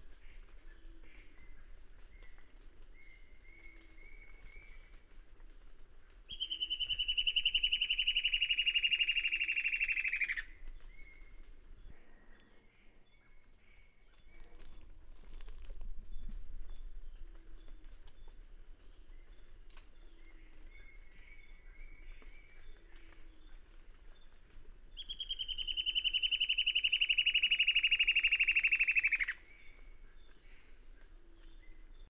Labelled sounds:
White-browed Antbird (Myrmoborus leucophrys)
- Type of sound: song